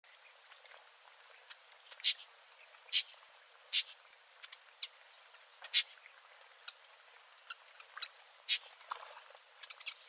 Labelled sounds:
Black-headed Weaver (Ploceus melanocephalus)
- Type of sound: call, song
- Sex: female, male
- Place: brazo del este, sevilla, andalucía, Spain
- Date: 2016-08-13
- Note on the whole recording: Parte 3 de 4. Colonia de cría instalada en un pequeño sauce en una zona de marisma arrocera